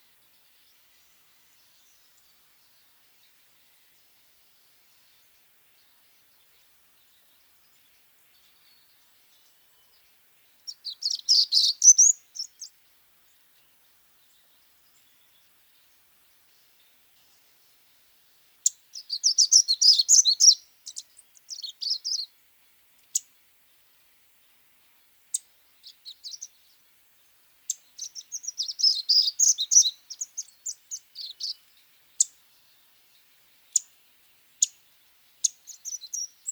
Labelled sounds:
Townsend's Warbler (Setophaga townsendi)
- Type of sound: song